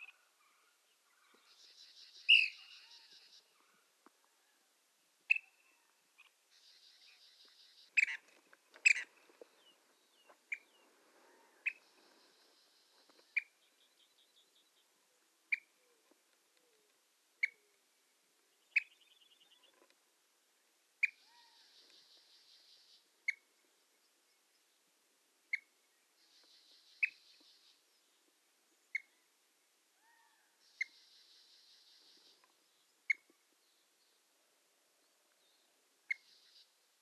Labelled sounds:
Ash-throated Flycatcher (Myiarchus cinerascens)